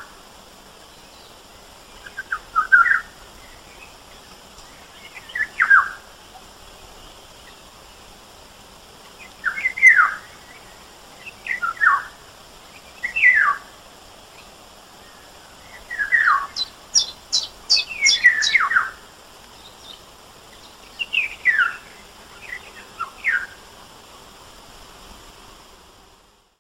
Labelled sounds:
Eurasian Golden Oriole (Oriolus oriolus)
- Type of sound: song